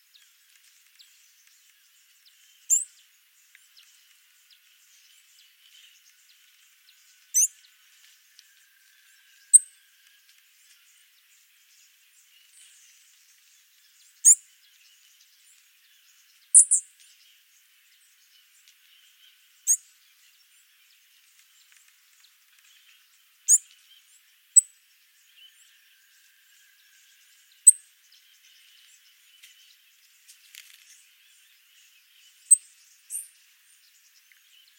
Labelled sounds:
Lacrimose Mountain Tanager (Anisognathus lacrymosus)
- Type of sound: call